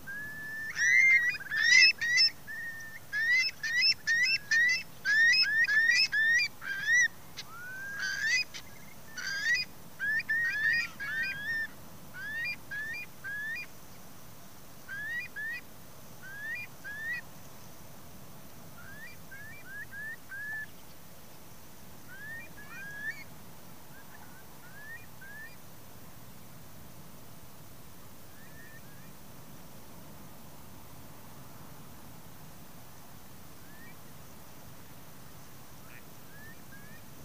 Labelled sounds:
Eurasian Curlew (Numenius arquata)
- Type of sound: nocturnal flight call